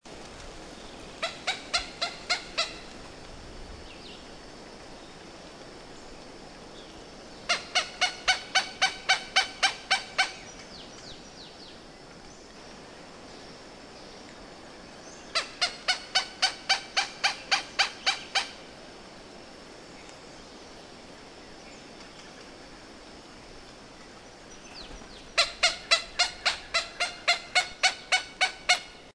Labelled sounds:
Bicolored Hawk (Accipiter bicolor)
- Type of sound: song
- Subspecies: pileatus
- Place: Caetité, state of Bahia, 5 Km south from Brejinho das Ametistas, Brazil
- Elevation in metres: 970
- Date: 2009-10-17 08:20